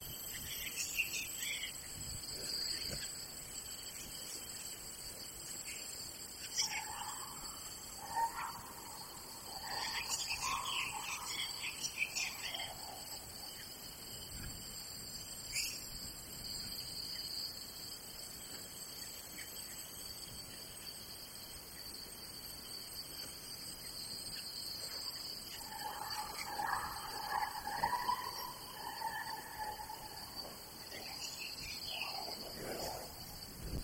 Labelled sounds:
Hairy-backed Bulbul (Tricholestes criniger)
- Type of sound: song
- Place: Endau, Mersing, Johor, Malaysia
- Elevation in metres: 30
- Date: 2015-03-12 09:30